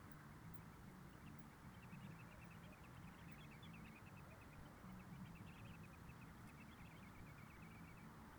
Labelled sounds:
Little Grebe (Tachybaptus ruficollis)
- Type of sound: call
- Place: Gmina Rydzyna (near Dąbcze), leszczyński, wielkopolskie, Poland
- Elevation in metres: 90
- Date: 2019-08-17 21:45